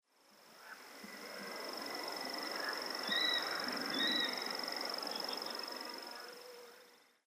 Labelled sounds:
Little Grebe (Tachybaptus ruficollis)
- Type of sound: call
- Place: Biebrza National Park, Podlaskie Voivodeship, Poland
- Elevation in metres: 110
- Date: 2015-06-02 22:00
- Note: habitat: wetland meadows